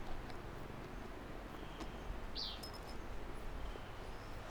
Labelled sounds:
Mountain Elaenia (Elaenia frantzii)
- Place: Villamaría, Caldas, Colombia
- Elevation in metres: 2500
- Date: 2021-01-30 07:00